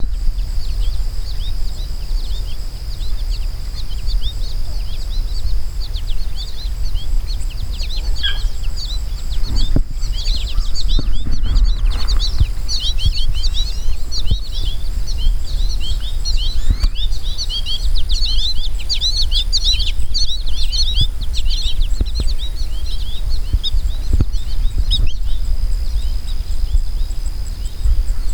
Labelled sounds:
American Goldfinch (Spinus tristis)
- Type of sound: flight call
- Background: Sora (Porzana carolina)
- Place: Ogontz Bay Boat Launch, Delta County, Michigan, United States
- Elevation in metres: 180
- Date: 2023-09-14 10:30
- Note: Unmodified recording of restless flock of American Goldfinches, landing briefly in trees or on cattails in marsh, then circling and relanding elsewhere. Their activity may have been affected by a flock of Pine Siskins (XC830028) that was also flying around the boat launch. A single Sora call occurs at 8 seconds